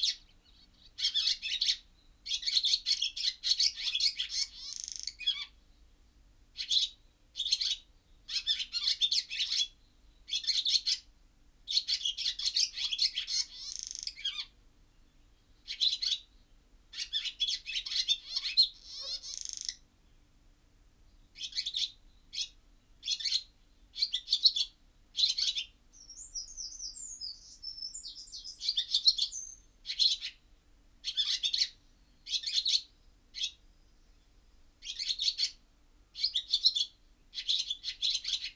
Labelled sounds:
Barn Swallow (Hirundo rustica)
- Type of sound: song